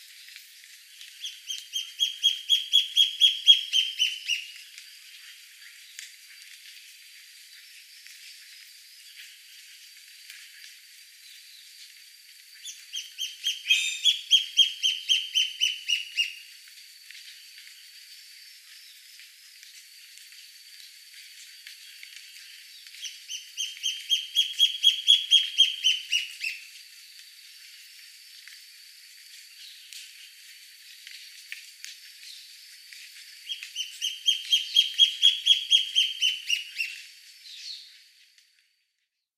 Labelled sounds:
Lesser Woodcreeper (Xiphorhynchus fuscus)
- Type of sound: song
- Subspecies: fuscus
- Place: Reserva Ecológica de Guapi Açu (REGUA), RJ, Brazil
- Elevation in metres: 30
- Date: 2015-09-05 12:30